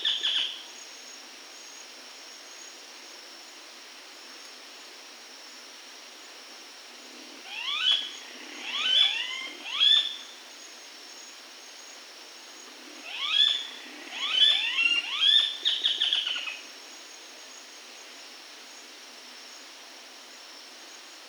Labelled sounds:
Blackish Rail (Pardirallus nigricans)
- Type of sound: song